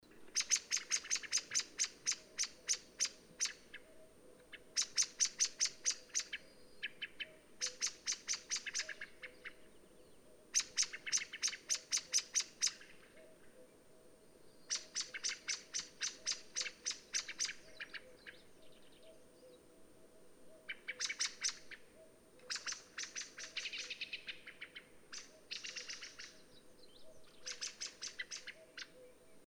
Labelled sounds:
Red-throated Thrush (Turdus ruficollis)
- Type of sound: call, excitement call
- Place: Terkhiin Tsagaan Nuur, Mongolia
- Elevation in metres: 2100
- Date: 2013-06-04 21:41